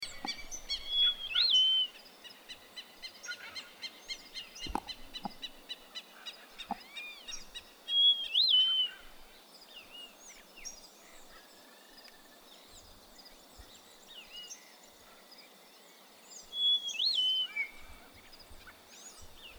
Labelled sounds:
Grey Monjita (Nengetus cinereus)
- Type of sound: song
- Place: Faz. Verde Mar, Ribas do Rio Pardo, Mato Grosso do Sul, Brazil
- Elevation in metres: 380
- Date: 2012-09-12 07:00
- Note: FNJV 29501 - Casa da Floresta